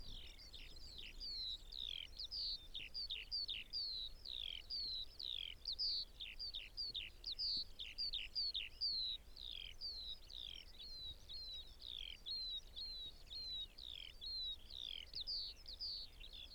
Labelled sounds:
Eurasian Skylark (Alauda arvensis)
- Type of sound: song
- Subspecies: arvensis
- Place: Ryedale District (near West Lutton), North Yorkshire, England, United Kingdom
- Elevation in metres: 120
- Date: 2021-06-06 07:16